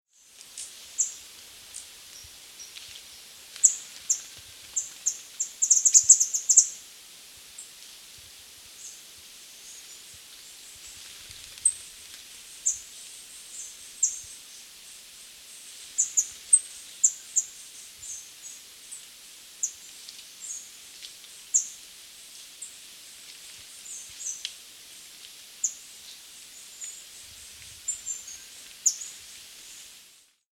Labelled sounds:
Blue-winged Mountain Tanager (Anisognathus somptuosus)
- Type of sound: call
- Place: R.N. Rio Blanco, Caldas, Colombia
- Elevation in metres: 2600
- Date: 2009-12-30 11:00